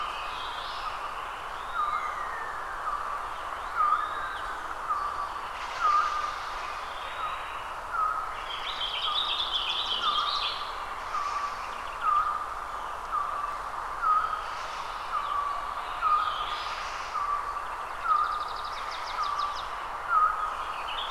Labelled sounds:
Spotted Wood Quail (Odontophorus guttatus)
- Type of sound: song
- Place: Lagos de Montebello, Chiapas, Mexico
- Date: 2003-04-12 07:45
- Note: ID certainty 100%. (Archiv. tape 164 side B track 24 seq. C)